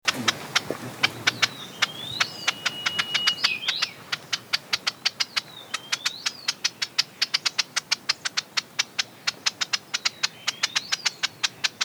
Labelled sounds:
Brown Bush Warbler (Locustella luteoventris)
- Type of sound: call
- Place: Longcanggou, Yingjing, Sichuan, China
- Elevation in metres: 2300
- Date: 2013-05-25 11:09
- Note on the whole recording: High elevation scrub in boggy ground in area dominated by bamboo. The same bird as on XC158523, giving a different call in response to playback of its song